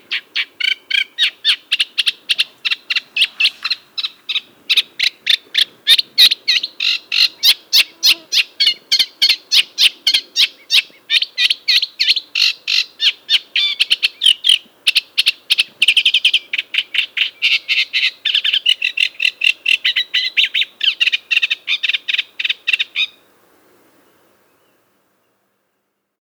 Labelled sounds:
Eurasian Reed Warbler (Acrocephalus scirpaceus)
- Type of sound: song